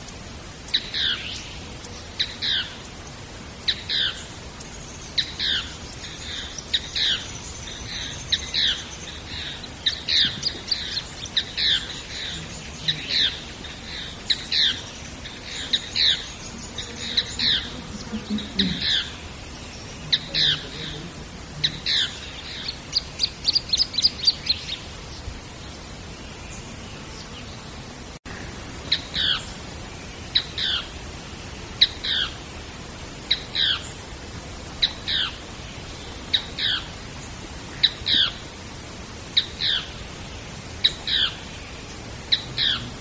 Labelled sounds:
White-browed Tapaculo (Scytalopus superciliaris)
- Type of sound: song